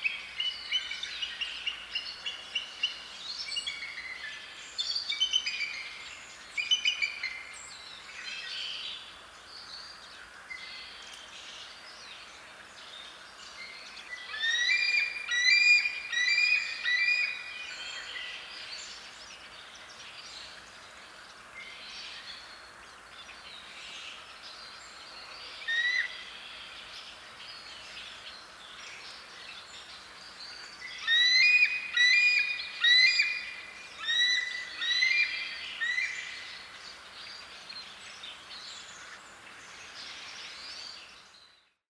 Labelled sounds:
Bald Eagle (Haliaeetus leucocephalus)
- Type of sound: flight call